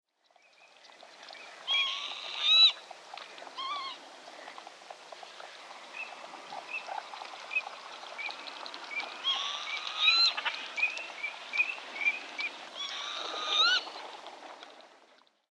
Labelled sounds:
Northern Lapwing (Vanellus vanellus)
- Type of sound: alarm call
- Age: adult
- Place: Observatorio de Revellinos, Villafáfila, Zamora, Spain
- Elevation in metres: 700
- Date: 2023-02-16 19:30